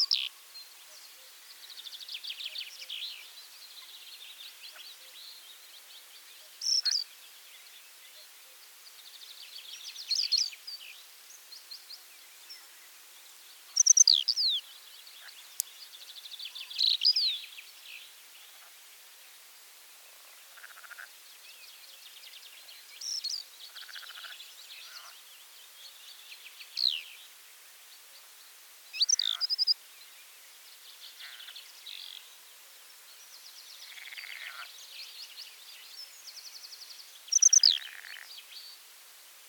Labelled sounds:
Eurasian Skylark (Alauda arvensis)
- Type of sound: subsong